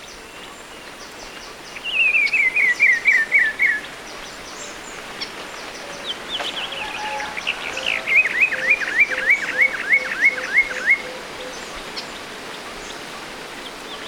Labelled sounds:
Brown-crowned Tchagra (Tchagra australis)
- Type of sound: song
- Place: Kakum Nationalpark, Ghana
- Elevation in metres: 190
- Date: 2018-02-04 09:00